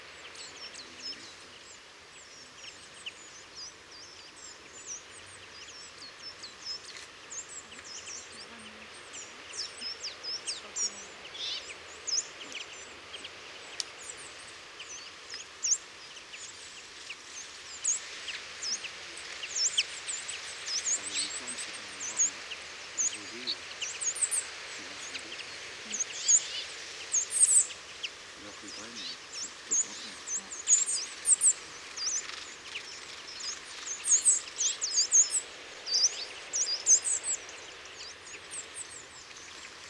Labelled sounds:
Coal Tit (Periparus ater)
- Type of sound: flight call, bird in migration
- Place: Carolles, Manche, Normandie, France
- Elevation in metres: 40
- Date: 2021-10-25 09:00